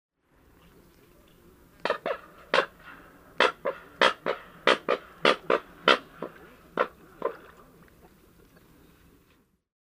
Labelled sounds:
American Coot (Fulica americana)
- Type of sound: call
- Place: Peña Blanca Lake, Arizona, United States
- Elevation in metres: 1200
- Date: 2017-12-27 11:53